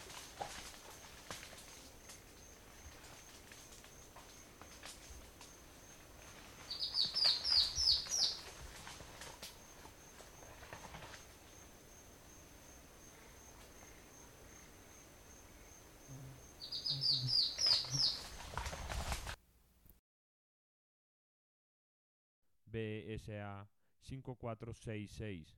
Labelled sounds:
Black-throated Antbird (Myrmophylax atrothorax)